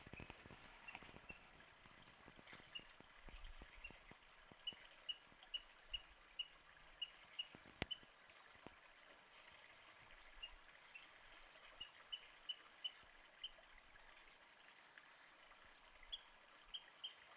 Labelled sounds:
Water Rail (Rallus aquaticus)
- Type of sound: call
- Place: Uelzen (near Bad Bevensen), Niedersachsen, Germany
- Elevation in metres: 40
- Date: 2019-12-26 11:40